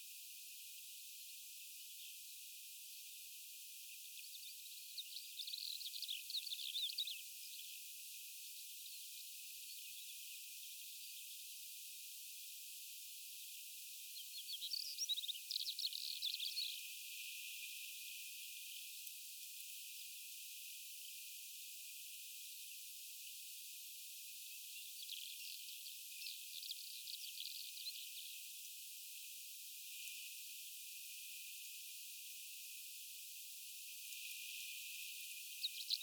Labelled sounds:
Greater Short-toed Lark (Calandrella brachydactyla)
- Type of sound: song